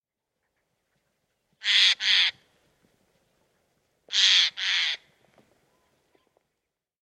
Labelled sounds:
Eurasian Jay (Garrulus glandarius)
- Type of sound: flight call
- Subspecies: brandtii
- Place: Muraviovka Park, Russian Federation
- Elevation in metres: 120
- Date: 2016-04-16 05:27